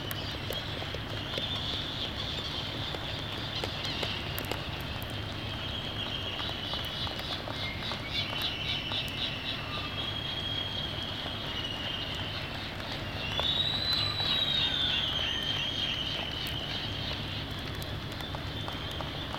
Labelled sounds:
Laysan Albatross (Phoebastria immutabilis)